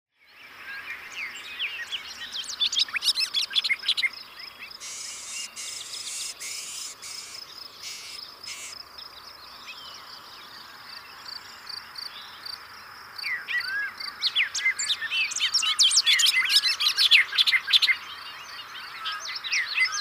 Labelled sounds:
Bobolink (Dolichonyx oryzivorus)
- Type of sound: call, flight call, song
- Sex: male
- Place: Laudholm Farms, Wells, Maine, United States
- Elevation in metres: 10
- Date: 2012-05-18 08:35
- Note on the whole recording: brief song, then sang from bushes by grasslands for the rest of the recording my impression was that the hiss calls at beginning of recording were from the same Bobolink in flight, though a Northern Mockingbird was present in area and they make similar calls